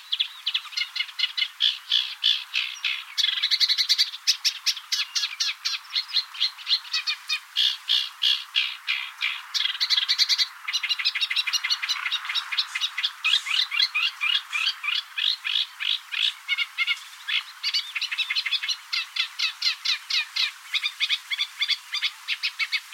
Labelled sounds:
Eurasian Reed Warbler (Acrocephalus scirpaceus)
- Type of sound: song